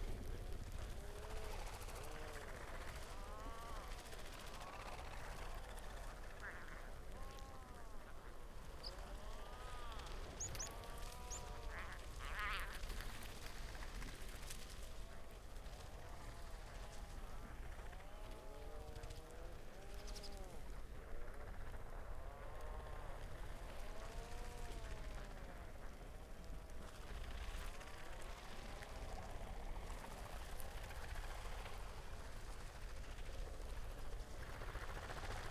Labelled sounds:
Atlantic Puffin (Fratercula arctica)
- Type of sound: call